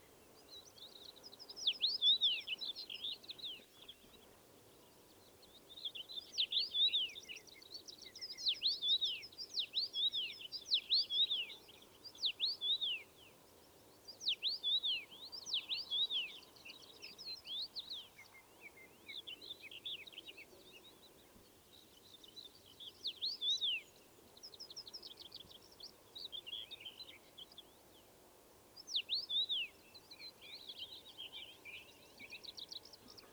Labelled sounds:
Common Rosefinch (Carpodacus erythrinus)
- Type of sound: song